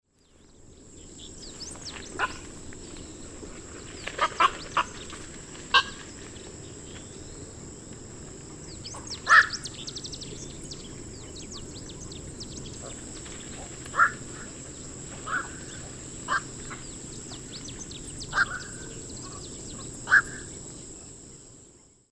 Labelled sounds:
Black-crowned Night Heron (Nycticorax nycticorax)
- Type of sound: flight call, alarm and flight calls
- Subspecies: hoactli
- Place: Manabí: Pedernales, Ecuador
- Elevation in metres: 30